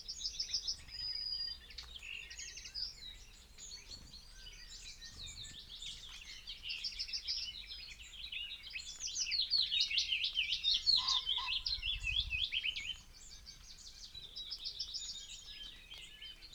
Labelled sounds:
Eurasian Blackcap (Sylvia atricapilla)